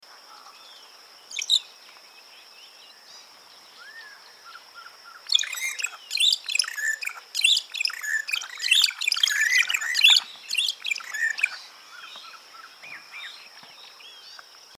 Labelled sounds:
Magpie Shrike (Urolestes melanoleucus)
- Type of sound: song
- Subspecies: aequatorialis
- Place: Tarangire National Park, Tanzania
- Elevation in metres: 1200
- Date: 2017-10-29 07:36
- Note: Same bird as XC429672